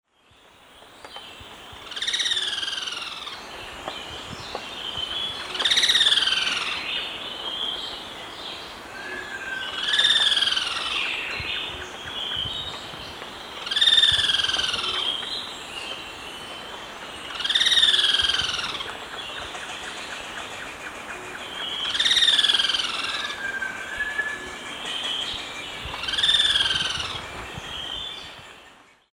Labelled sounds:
Striped Treehunter (Thripadectes holostictus)
- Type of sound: song
- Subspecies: holostictus
- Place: Napo: 'Cabañas San Isidro', 1-2 km SW Cosanga, Ecuador
- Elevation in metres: 2100